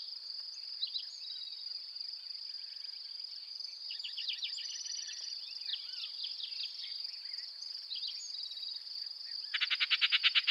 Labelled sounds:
Bullock's Oriole (Icterus bullockii)